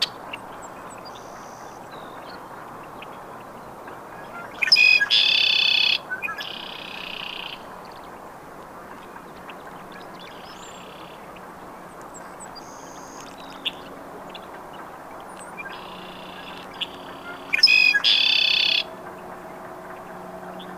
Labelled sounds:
Red-winged Blackbird (Agelaius phoeniceus)